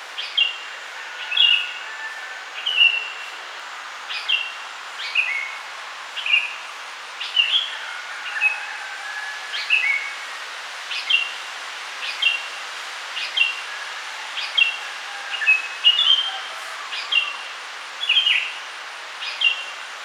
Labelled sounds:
Sooty-headed Bulbul (Pycnonotus aurigaster)
- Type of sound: song